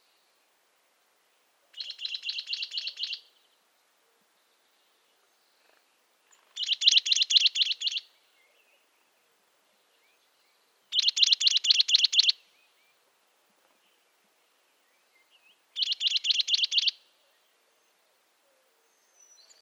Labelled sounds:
Juniper Titmouse (Baeolophus ridgwayi)
- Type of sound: song